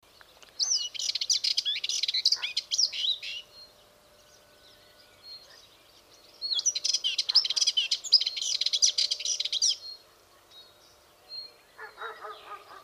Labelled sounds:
Sardinian Warbler (Curruca melanocephala)
- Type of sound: Song
- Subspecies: melanocephala
- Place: Ayvalık, Turkey
- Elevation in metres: 30
- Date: 2012-04-12 07:30
- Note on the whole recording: Male singing from exposed perch on tall shrubs